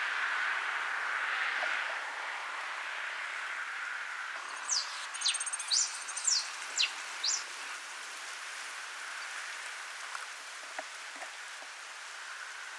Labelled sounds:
Rusty-browed Warbling Finch (Microspingus erythrophrys)